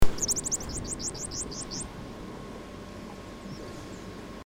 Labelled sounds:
Grassland Yellow Finch (Sicalis luteola)
- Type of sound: song
- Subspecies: luteola
- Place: Sweet Vale, Saint George, Barbados
- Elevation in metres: 220
- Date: 2019-08-25 10:30